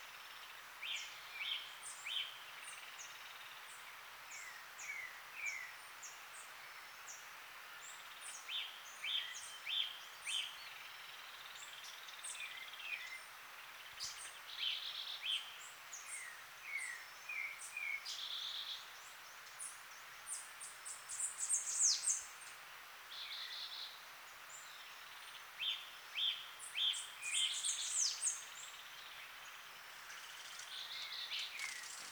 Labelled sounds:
Pale-browed Treehunter (Cichlocolaptes leucophrus)